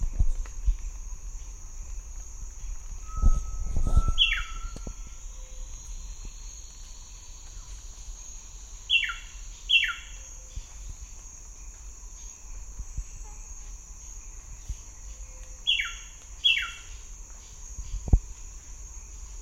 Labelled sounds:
Buff-breasted Wren (Cantorchilus leucotis)
- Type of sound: song
- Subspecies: peruanus
- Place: Playa Güio - San José del Guaviare, Colombia
- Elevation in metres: 180
- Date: 2013-07-02 09:30